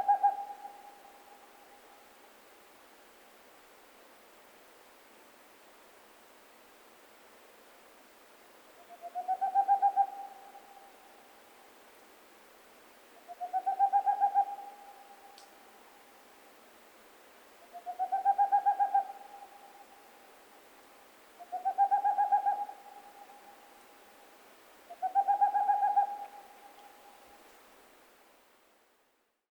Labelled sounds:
Boreal Owl (Aegolius funereus)
- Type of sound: song